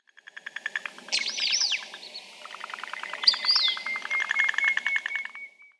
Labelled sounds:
Plumed Whistling Duck (Dendrocygna eytoni)
- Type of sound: call
- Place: Tibooburra, New South Wales, Australia
- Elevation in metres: 190
- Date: 2016-09-05 05:00
- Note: Recorded remotely